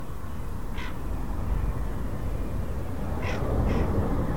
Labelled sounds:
Tufted Duck (Aythya fuligula)
- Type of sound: flight call, nocturnal flight call
- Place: Great Britain (near Hunmanby), North Yorkshire, England, United Kingdom
- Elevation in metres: 60
- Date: 2021-05-27 03:17